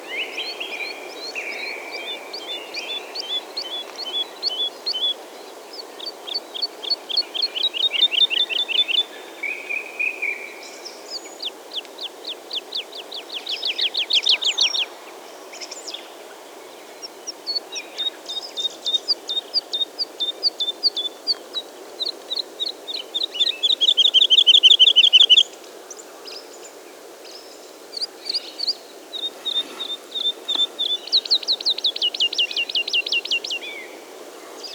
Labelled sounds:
Woodlark (Lullula arborea)
- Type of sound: flight call, song
- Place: Włodawa (near Wlodawa), włodawski, lubelskie, Poland
- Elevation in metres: 170
- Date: 2019-03-20 09:00